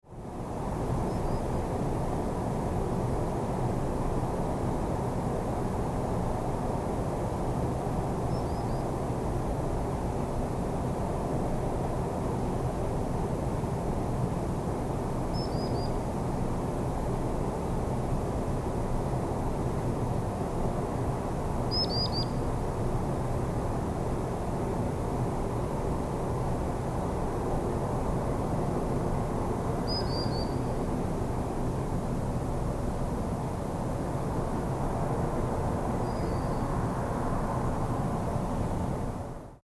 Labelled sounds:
Common Sandpiper (Actitis hypoleucos)
- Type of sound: nocturnal flight call
- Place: Pihlajamäki, Helsinki, Uusimaa, Finland
- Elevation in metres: 40
- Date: 2020-05-14 01:39